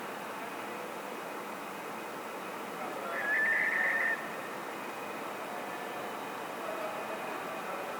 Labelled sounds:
Western Barn Owl (Tyto alba)
- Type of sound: call
- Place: Montpellier, Hérault, Occitanie, France
- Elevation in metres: 30
- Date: 2020-04-05 21:14